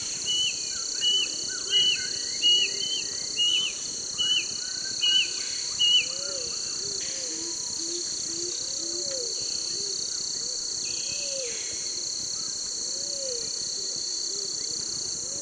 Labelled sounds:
Brush Cuckoo (Cacomantis variolosus)
- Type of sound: song